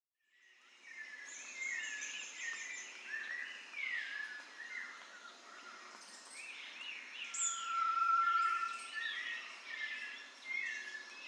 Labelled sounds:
Solitary Tinamou (Tinamus solitarius)
- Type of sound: song
- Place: Intervales State Park. Residential area, Brazil
- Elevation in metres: 850
- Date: 2013-12-28 06:18